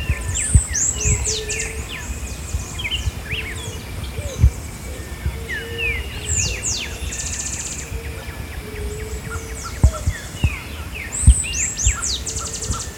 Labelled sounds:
Black-capped Sparrow (Arremon abeillei)
- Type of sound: song